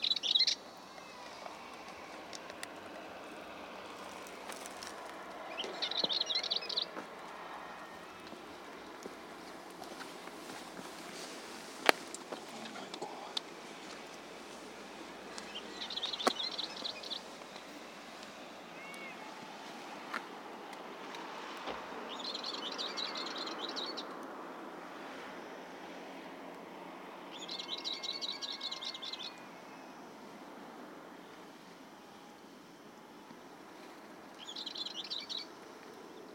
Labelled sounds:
Balearic Warbler (Curruca balearica)
- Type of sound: song
- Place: Port de Pollenca (Mallorca), Spain
- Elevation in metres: 20
- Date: 2017-06-20 07:30